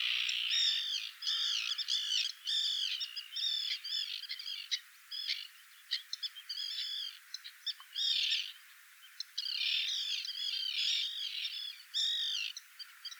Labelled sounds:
Black-headed Gull (Chroicocephalus ridibundus)
- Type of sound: flight call
- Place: Gmina Podegrodzie (near Podegrodzie), nowosądecki, Małopolskie, Poland
- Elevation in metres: 300
- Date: 2020-06-11 07:00